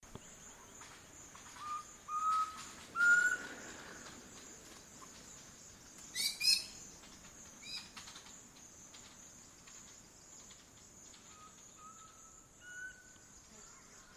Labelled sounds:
Black Cuckoo (Cuculus clamosus)
- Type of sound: song
- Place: Xanadu Farm, Lusaka, Zambia
- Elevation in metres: 1300
- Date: 2013-01-04 13:30
- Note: Black Cuckoo enticed nearby my my own mimicked calling, but then chased away by a White-browed Robin Chat (the second higher pitched call)